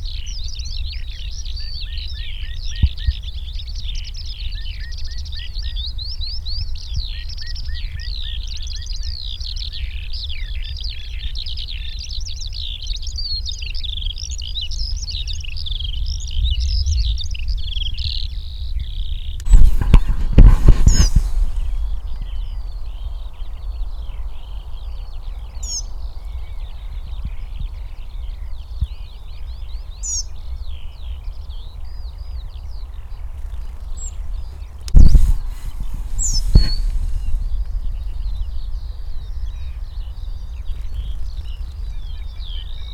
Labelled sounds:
Eurasian Skylark (Alauda arvensis)
- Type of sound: song